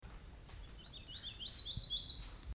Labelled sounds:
Painted Whitestart (Myioborus pictus)
- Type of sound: song
- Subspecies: pictus
- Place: Bosque La Primavera, Zapopan, Jalisco, Mexico
- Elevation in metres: 1700
- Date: 2015-08-23 10:30